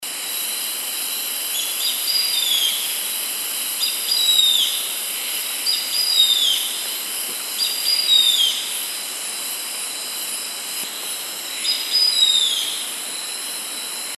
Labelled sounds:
Jerdon's Baza (Aviceda jerdoni)
- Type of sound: call
- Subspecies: borneensis
- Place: Kubah National Park, waterfall trail, Sarawak, Malaysia
- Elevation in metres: 340
- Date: 2014-02-17 11:33
- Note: The bird was calling high in the canopy and not seen well - it could potentially have been Wallace's Hawk-eagle. However, it is identified here as Jerdon's Baza based on comparison with sound recordings because of its similarity to XC92629. Same individual as XC196886, XC196887